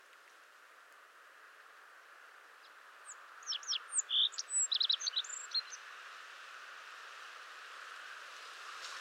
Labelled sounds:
Rock Bunting (Emberiza cia)
- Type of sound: song
- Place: Arrondissement de Nice (near Guillaumes), Alpes-Maritimes, Provence-Alpes-Côte d'Azur, France
- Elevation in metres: 900
- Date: 2022-06-09 16:30